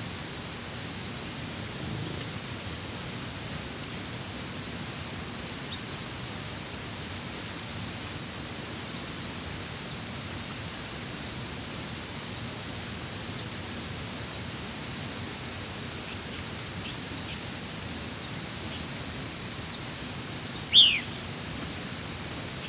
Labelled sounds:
Sierran Elaenia (Elaenia pallatangae)
- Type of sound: call